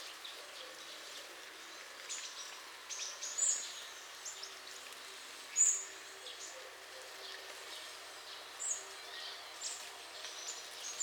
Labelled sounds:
Hawfinch (Coccothraustes coccothraustes)
- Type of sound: call